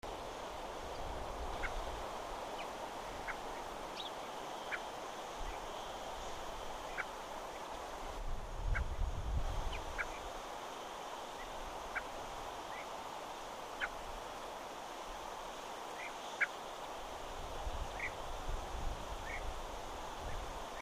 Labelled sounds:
Common Blackbird (Turdus merula)
- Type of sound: call
- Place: refugio de la serpiente, estepa, Sevilla, Andalucía, Spain
- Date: 2015-07-17
- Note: En un punto de agua por la mañana. Se puede oír gran número de cigarras Cicada Barbara cantando, y muchas abejas Apis Mellifera recogiendo agua. En este refugio se ha restaurado una casa antigua de pueblo, se han plantado árboles y se han instalado comederos, bebederos y una estación de anillamiento. Se están realizando gran cantidad de actividades en el lugar